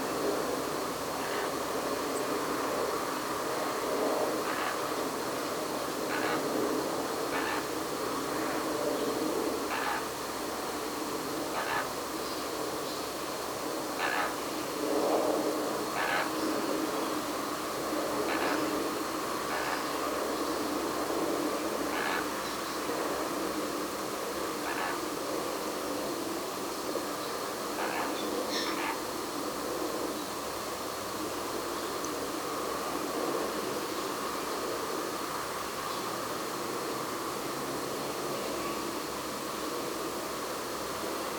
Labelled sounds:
Greater Flamingo (Phoenicopterus roseus)
- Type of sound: nocturnal flight call